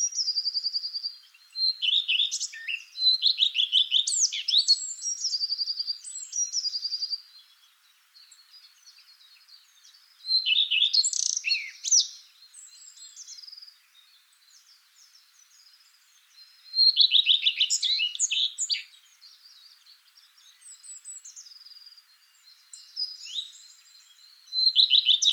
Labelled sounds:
Common Redstart (Phoenicurus phoenicurus)
- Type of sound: song